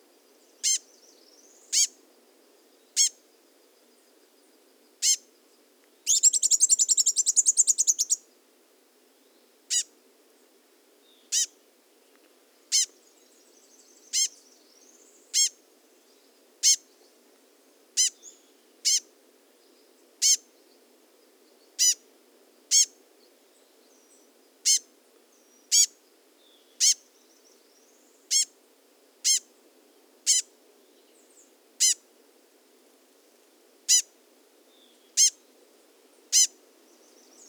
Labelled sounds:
Rufous-headed Tanager (Hemithraupis ruficapilla)
- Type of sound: song
- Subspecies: bahiae
- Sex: male
- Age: adult
- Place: Poções, State of Bahia, Brazil
- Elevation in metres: 950
- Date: 2022-12-27 9:42